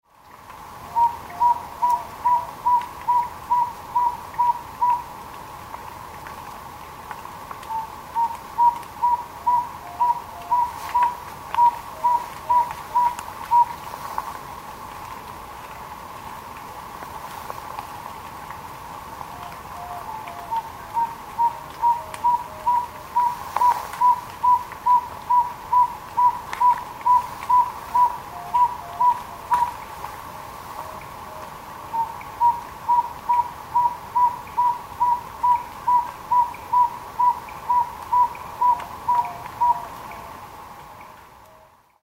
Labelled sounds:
Unspotted Saw-whet Owl (Aegolius ridgwayi)
- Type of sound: song
- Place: Provincia de Cartago, Costa Rica
- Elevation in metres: 2700
- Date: 2017-02-04 22:00